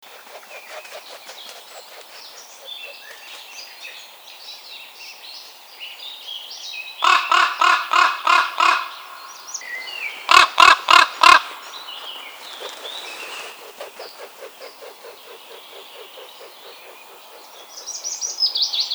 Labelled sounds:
Northern Raven (Corvus corax)
- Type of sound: call, flight call
- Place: Hofstetten (near Landsberg), Upper Bavaria, Bavaria, Germany
- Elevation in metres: 700
- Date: 2015-04-21 06:09
- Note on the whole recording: a pair, first together in a tree in the wood (near field area) , then flying not far away, calling